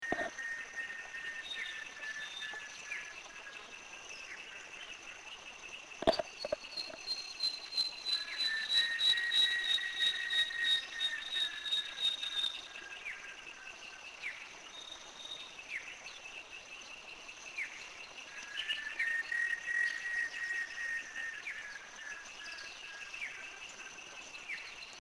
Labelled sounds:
Chocolate-backed Kingfisher (Halcyon badia)
- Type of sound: song
- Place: Kakum National Park, Ghana
- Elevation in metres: 170
- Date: 2013-06-26 08:30
- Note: I'm interested in the descending song that occurs several times in this recording. Formerly a mystery song